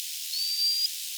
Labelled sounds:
Common Sandpiper (Actitis hypoleucos)
- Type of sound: call
- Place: Baikal Ringing Station, Tankhoy, Irkutsk, Russian Federation
- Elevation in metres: 440
- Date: 2018-05-23 17:13